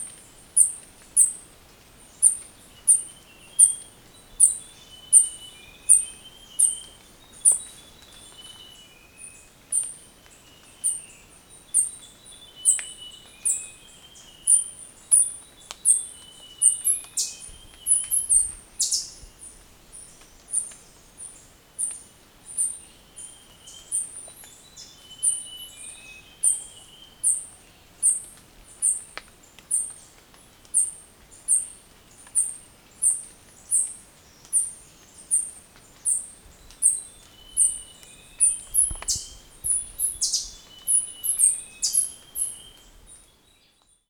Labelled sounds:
Dusky Bush Tanager (Chlorospingus semifuscus)
- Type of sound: call